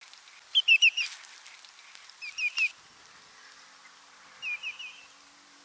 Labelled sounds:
Common Greenshank (Tringa nebularia)
- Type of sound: call
- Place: Rabil Lagoon, Boa Vista, Cape Verde
- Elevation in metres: 0
- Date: 2019-01-23 13:00